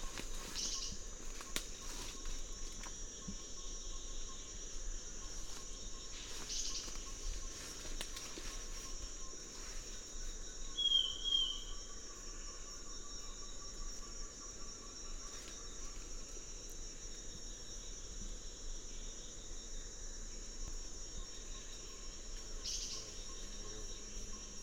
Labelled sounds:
Green Hylia (Hylia prasina)
- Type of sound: song